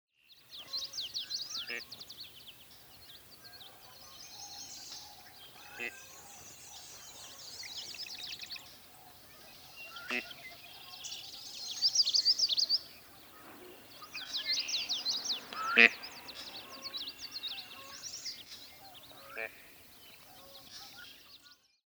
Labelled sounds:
Gadwall (Mareca strepera)
- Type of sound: flight call
- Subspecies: strepera
- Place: Agassiz NWR, Minnesota, United States
- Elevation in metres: 340
- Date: 2011-05-29 09:49